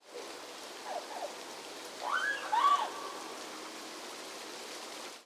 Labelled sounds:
Mute Swan (Cygnus olor)
- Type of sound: call
- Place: Groß-Gerau (near Riedstadt), Darmstadt, Hessen, Germany
- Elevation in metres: 80
- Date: 2020-11-14 12:00